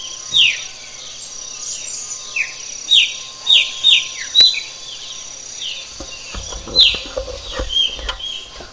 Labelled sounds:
Chopi Blackbird (Gnorimopsar chopi)
- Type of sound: Song
- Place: Pousada o Pantaneiro, Transpantaneira Hwy., Mato Grosso, Brazil
- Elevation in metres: 110
- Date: 1993-11-18